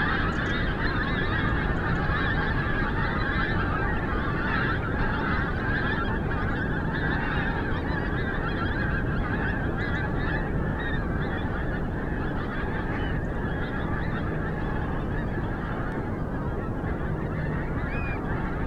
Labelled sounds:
Pink-footed Goose (Anser brachyrhynchus)